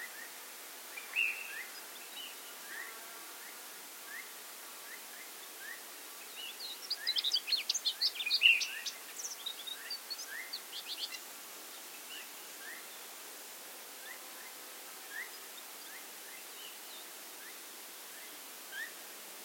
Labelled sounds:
Lawrence's Goldfinch (Spinus lawrencei)